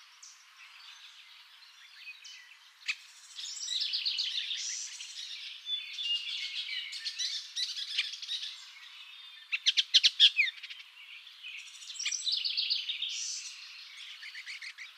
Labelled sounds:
Bullock's Oriole (Icterus bullockii)